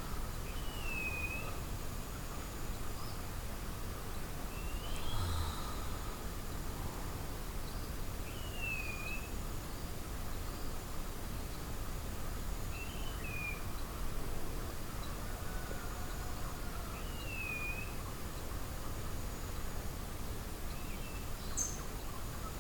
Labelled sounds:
Bassian Thrush (Zoothera lunulata)
- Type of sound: song